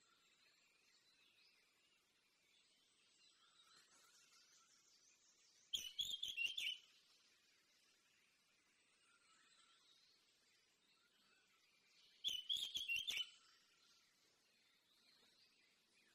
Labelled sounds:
Dusky Fulvetta (Schoeniparus brunneus)